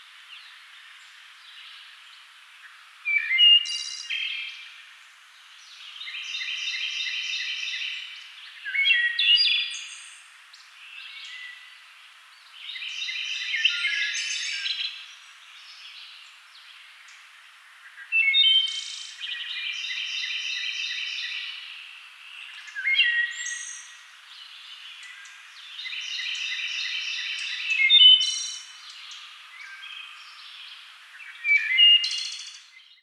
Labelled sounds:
Wood Thrush (Hylocichla mustelina)
- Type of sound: song